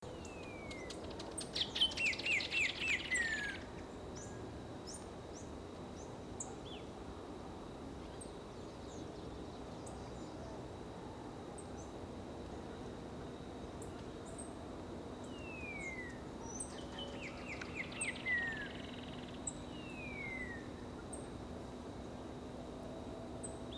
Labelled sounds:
Black-winged Saltator (Saltator atripennis)
- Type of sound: song
- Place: Reserva Manguala Limona (El Romeral), Colombia
- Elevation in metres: 2200
- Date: 2017-09-25 06:30